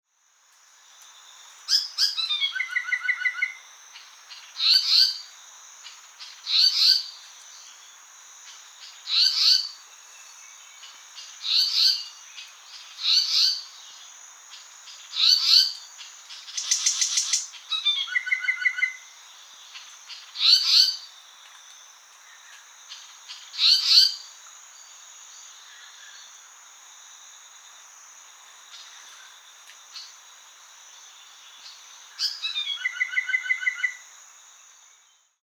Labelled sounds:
Blue-mantled Crested Flycatcher (Trochocercus cyanomelas)
- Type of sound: call, song
- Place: Imanda Forest, Mpongwe, Copperbelt Province, Zambia
- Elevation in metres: 1200
- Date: 2020-03-26